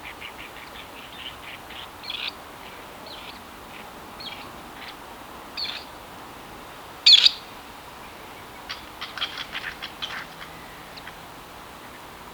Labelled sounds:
Grey Partridge (Perdix perdix)
- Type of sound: alarm call, call, nocturnal flight call
- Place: Davron, Yvelines, Île-de-France, France
- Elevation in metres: 110
- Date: 2021-08-25 06:00